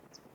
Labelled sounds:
Corn Bunting (Emberiza calandra)
- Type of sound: call, flight call
- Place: Arrondissement d'Arles (near Saintes-Maries-de-la-Mer), Bouches-du-Rhone, Provence-Alpes-Côte d'Azur, France
- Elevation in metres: 0
- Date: 2022-04-29 11:00